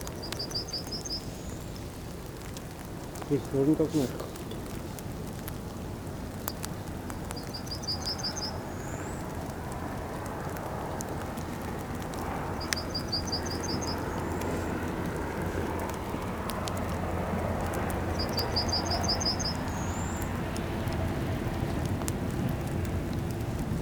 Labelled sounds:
Yellowhammer (Emberiza citrinella)
- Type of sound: song